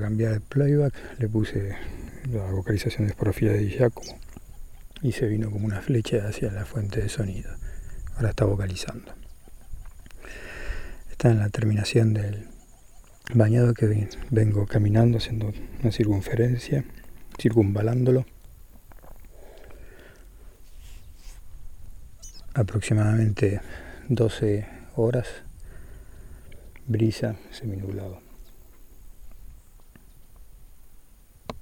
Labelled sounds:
Ibera Seedeater (Sporophila digiacomoi)
- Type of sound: call